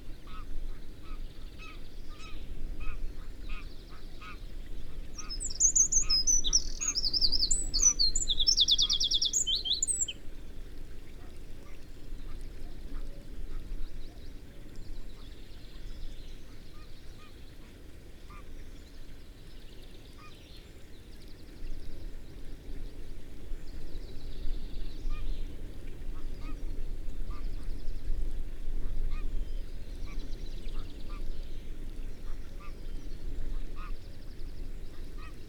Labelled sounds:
Eurasian Wren (Troglodytes troglodytes)
- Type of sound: song